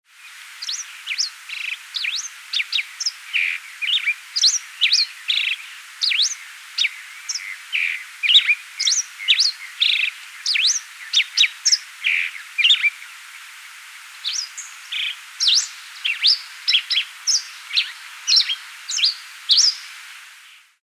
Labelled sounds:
Black-and-chestnut Warbling Finch (Poospiza whitii)
- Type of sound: song
- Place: Capilla del Monte, Cordoba, Argentina
- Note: Sometimes considered a full species: 'Black-and-chestnut Warbling-Finch' From Birds Sounds of Southern South America by Lopez-Lanus (2008)